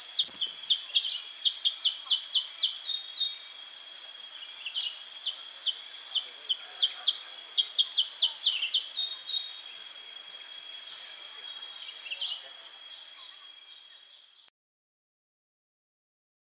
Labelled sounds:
Black-headed Bulbul (Brachypodius melanocephalos)
- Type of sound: song
- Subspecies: atriceps
- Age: adult
- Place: Central Catchment Nature Reserve, Singapore
- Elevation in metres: 60
- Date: 2019-04-19 08:30